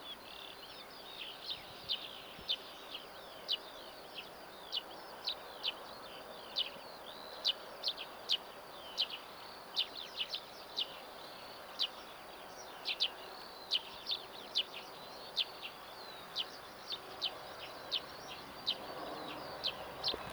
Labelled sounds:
Eurasian Tree Sparrow (Passer montanus)
- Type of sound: call
- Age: adult
- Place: Bologne, Haute-Marne, Grand Est, France
- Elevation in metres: 240
- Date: 2020-05-28 11:00